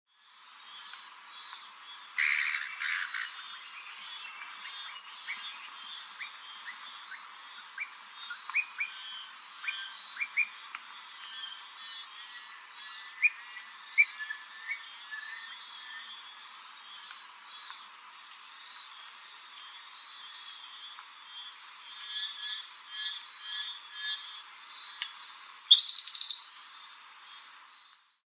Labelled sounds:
Scale-crested Pygmy Tyrant (Lophotriccus pileatus)
- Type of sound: alarm call, call
- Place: Reserva Las Tangaras, Mindo, Pichincha, Ecuador
- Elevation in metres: 1400
- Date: 2013-12-15 16:39
- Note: Individual calling from the undergrowth. Habitat: secondary forest